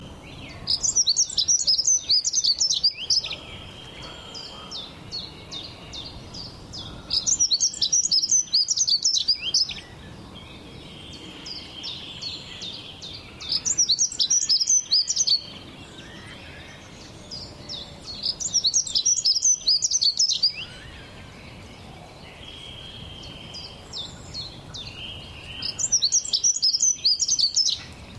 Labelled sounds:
Dunnock (Prunella modularis)
- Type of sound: song
- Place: Kotten, Winterswijk, Gelderland, Netherlands
- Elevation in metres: 40
- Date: 2017-03-28 08:00